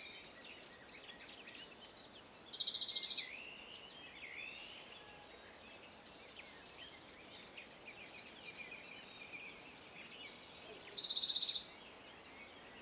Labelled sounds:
Western Bonelli's Warbler (Phylloscopus bonelli)
- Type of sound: song